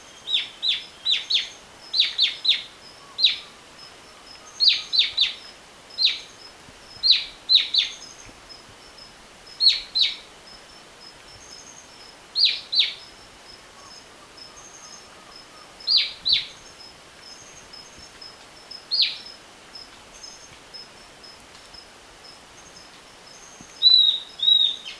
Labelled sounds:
Dot-winged Antwren (Microrhopias quixensis)